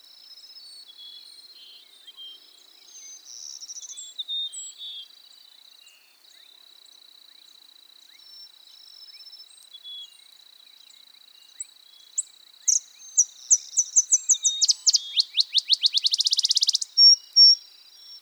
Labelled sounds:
Botteri's Sparrow (Peucaea botterii)
- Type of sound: song